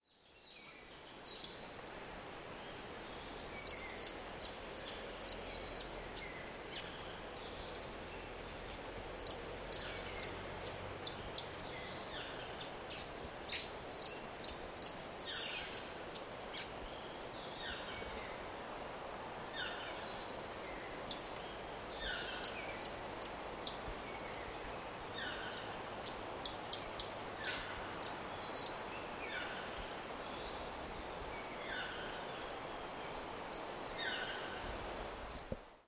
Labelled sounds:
Scaly-breasted Hummingbird (Phaeochroa cuvierii)
- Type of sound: song
- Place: Arenal Observatory Lodge, Fortuna, Costa Rica
- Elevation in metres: 750
- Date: 2015-07-15 07:00
- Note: Male singing strongly for prolonged period from same perch in garden. Perched at approx 10 feet on bare snag, present each morning